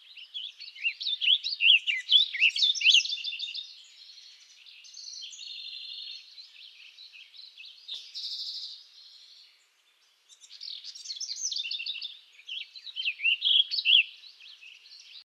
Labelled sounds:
Warbling Vireo (Vireo gilvus)
- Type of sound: song